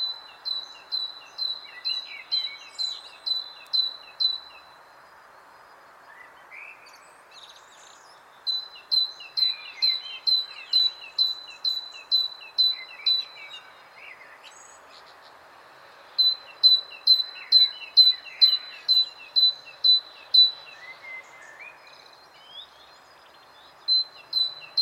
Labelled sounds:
Great Tit (Parus major)